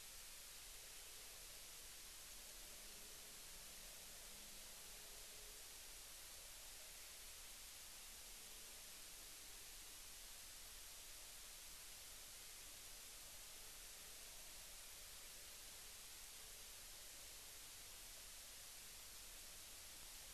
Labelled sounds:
Common Nightingale (Luscinia megarhynchos)
- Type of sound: song